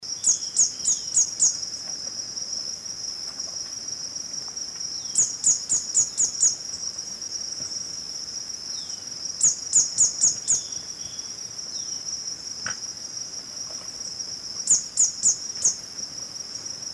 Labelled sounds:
Ornate Stipplethroat (Epinecrophylla ornata)
- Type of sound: song
- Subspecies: saturata
- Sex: male
- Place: Napo: 3 km NW Guagua Sumaco, Ecuador
- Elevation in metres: 1260
- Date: 1996-08-26